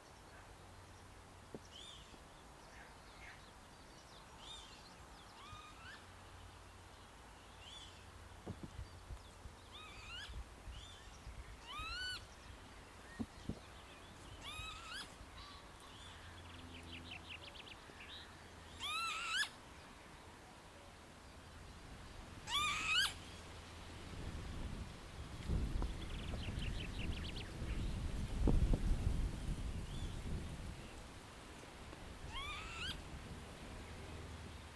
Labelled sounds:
Northern Lapwing (Vanellus vanellus)
- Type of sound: call